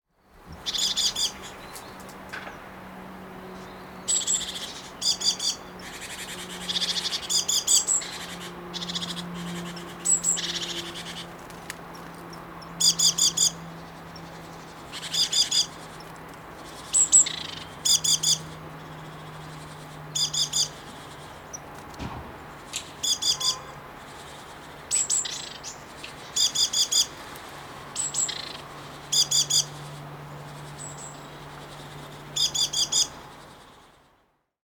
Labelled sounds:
Great Tit (Parus major)
- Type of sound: aberrant, call
- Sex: male
- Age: adult
- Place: Saintes, Charente-Maritime, Nouvelle-Aquitaine, France
- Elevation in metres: 10
- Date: 2023-01-27 13:55
- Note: Same bird as XC777180. High-pass filtered. sd702 + mkh8070